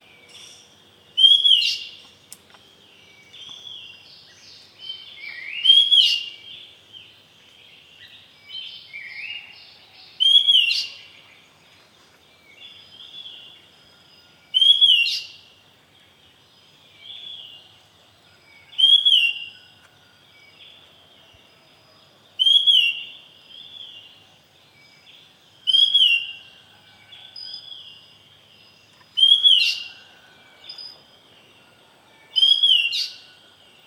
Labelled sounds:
Javan Black-capped Babbler (Pellorneum capistratum)
- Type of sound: song
- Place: Carita, West Java, Indonesia
- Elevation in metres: 150
- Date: 2009-08-24